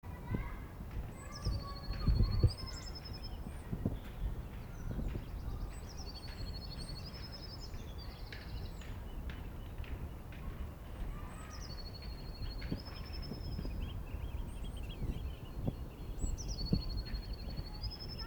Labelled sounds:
Eurasian Blue Tit (Cyanistes caeruleus)
- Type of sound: song
- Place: Leiden, Leiden, Zuid-Holland, Netherlands
- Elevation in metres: 0
- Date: 2020-04-18 09:31
- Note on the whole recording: begins with unusual songtype, then turns to normal songtype